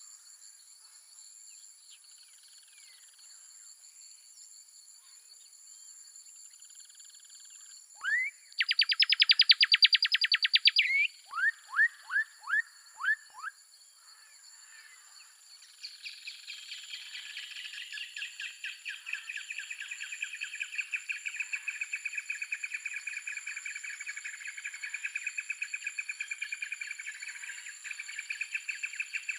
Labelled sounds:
Black-capped Donacobius (Donacobius atricapilla)